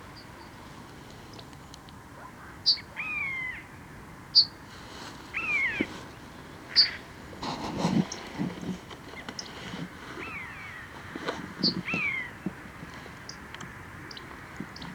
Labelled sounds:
Yellowhammer (Emberiza citrinella)
- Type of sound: call, flight call
- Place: Moisson, Yvelines, Île-de-France, France
- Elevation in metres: 30
- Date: 2018-11-24 09:00